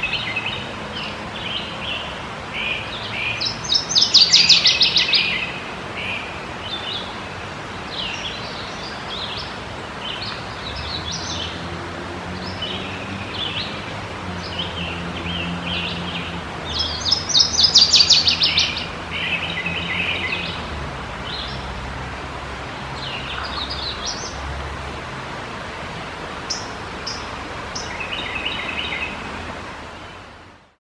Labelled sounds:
Northern Waterthrush (Parkesia noveboracensis)